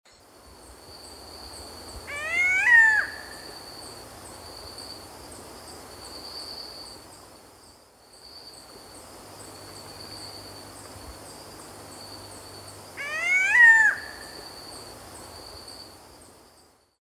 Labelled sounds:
Grey-headed Kite (Leptodon cayanensis)
- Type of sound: call
- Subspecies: cayanensis
- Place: Pichincha: Mindo area, Ecuador
- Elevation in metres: 1400
- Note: Moore et al. 2013: Bird Sounds of Ecuador DVD Perched bird. Interval shortened